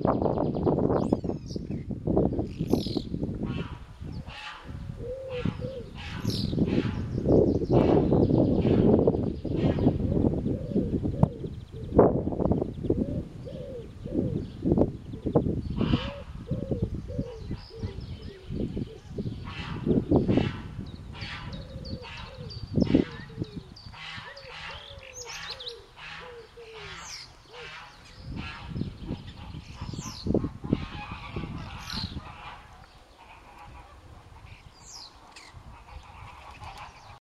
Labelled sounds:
Common Wood Pigeon (Columba palumbus)
- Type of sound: song
- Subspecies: palumbus
- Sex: male
- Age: adult
- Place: Toky, Pidvolochys'kyi district, Ternopil's'ka oblast, Ukraine
- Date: 2021-05-02 18:20